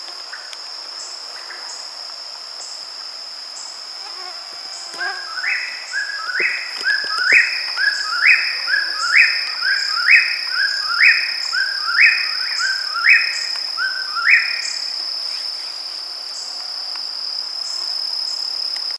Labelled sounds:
Eastern Whip-poor-will (Antrostomus vociferus)